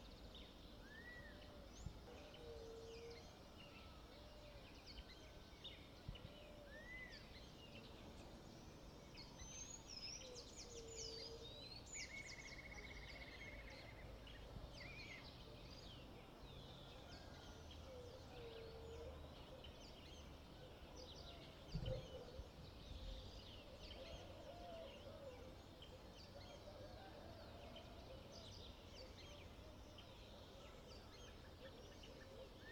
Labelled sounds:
Swainson's Flycatcher (Myiarchus swainsoni)
- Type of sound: call, song
- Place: Colón, Departamento Colón, Entre Ríos, Argentina
- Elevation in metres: 10
- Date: 2021-10-26 07:00